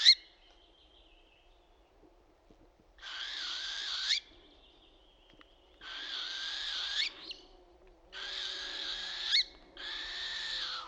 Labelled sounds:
Northern Hawk-Owl (Surnia ulula)
- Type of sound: call